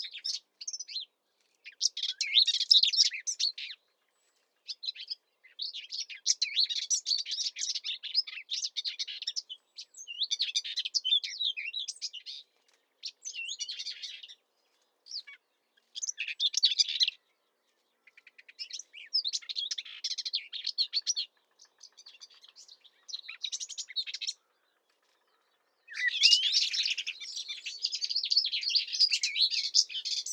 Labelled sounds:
Common Whitethroat (Curruca communis)